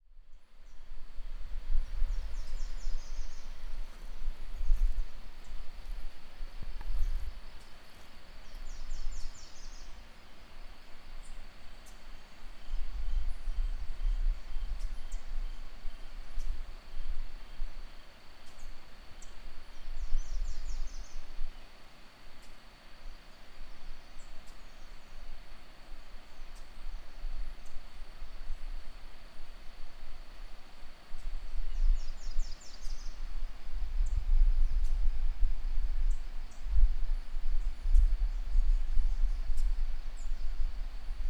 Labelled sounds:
Slate-throated Whitestart (Myioborus miniatus)
- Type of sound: call, song
- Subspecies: verticalis
- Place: Cóndor Mirador road, El Pangui, Zamora Chinchipe, Ecuador
- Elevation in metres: 1500
- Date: 2019-09-05 08:30